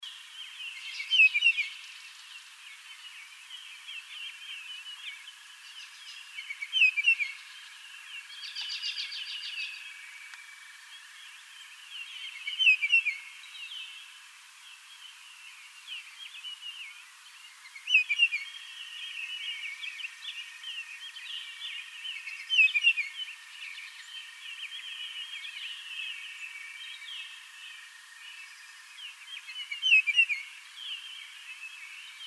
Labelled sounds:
Baltimore Oriole (Icterus galbula)
- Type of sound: song
- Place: Tawas Point, Michigan, United States
- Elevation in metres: 180
- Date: 2016-05-21 05:30